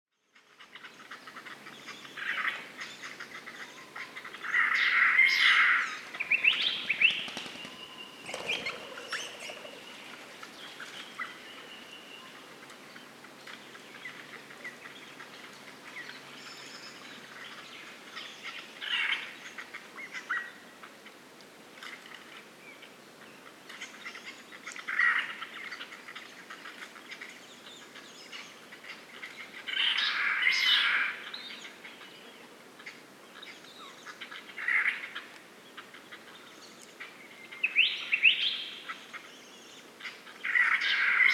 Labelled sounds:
White-browed Babbler (Pomatostomus superciliosus)
- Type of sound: call
- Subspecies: gilgandra
- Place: The Pilliga, New South Wales, Australia
- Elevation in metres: 320
- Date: 2020-06-28 10:30